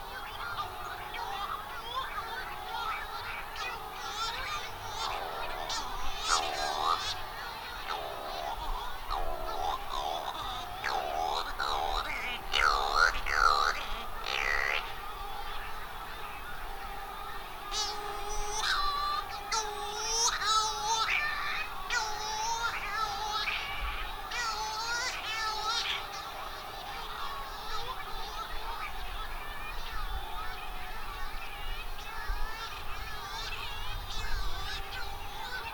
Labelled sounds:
Scopoli's Shearwater (Calonectris diomedea)
- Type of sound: song